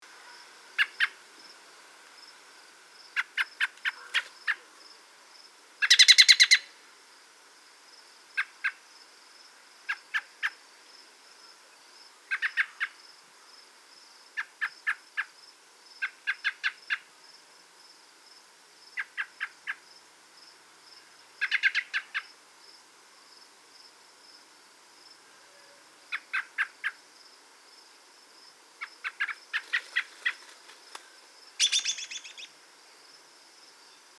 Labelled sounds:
American Robin (Turdus migratorius)
- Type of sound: call
- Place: Blue Bell Campground, Custer State Park, South Dakota, United States
- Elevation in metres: 1500
- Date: 2015-06-23 21:07
- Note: Calling from a stand of young ponderosa pines at dusk. Filtered lightly below 1kHz